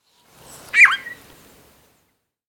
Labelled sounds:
Grey Shrikethrush (Colluricincla harmonica)
- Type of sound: call
- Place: Bowra Station, near Cunnamulla, Queensland, Australia
- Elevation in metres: 200
- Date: 2015-10-15 09:00
- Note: This call type was quite common at this location, but I rarely hear it from birds in the Sydney region